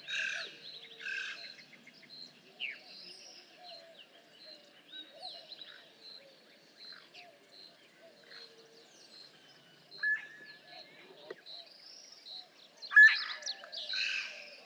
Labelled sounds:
Elegant Quail (Callipepla douglasii)